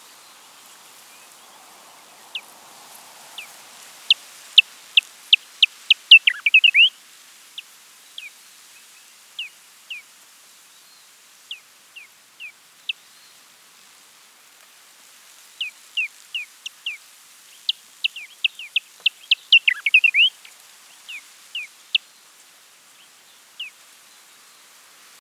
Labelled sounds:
Moustached Grass Warbler (Melocichla mentalis)